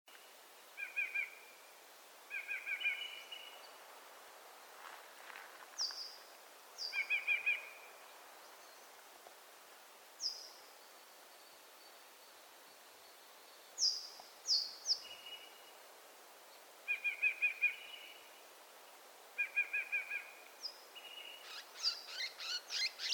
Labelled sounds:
White-breasted Nuthatch (Sitta carolinensis)
- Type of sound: call
- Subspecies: alexandrae
- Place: La Corona Arriba, Sierra San Pedro Martir, Baja California, Mexico
- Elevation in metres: 2300
- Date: 2001-06-15 06:20